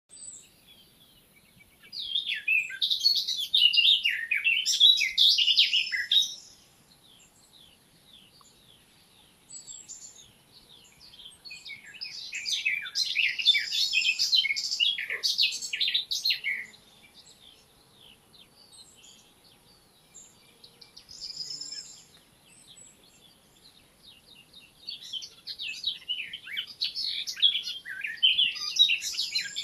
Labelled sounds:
Garden Warbler (Sylvia borin)
- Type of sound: song
- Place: Brandenburg (near Storkow (Mark)), Brandenburg, Germany
- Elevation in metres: 40
- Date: 2017-06-15 05:06